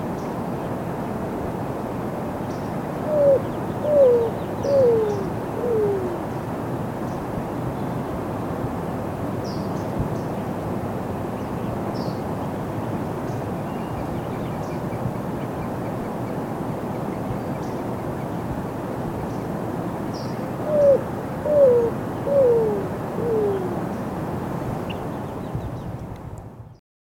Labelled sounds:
Greater Roadrunner (Geococcyx californianus)
- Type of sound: song